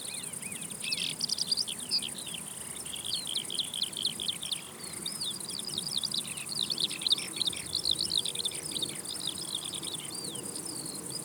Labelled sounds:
Eurasian Skylark (Alauda arvensis)
- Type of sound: song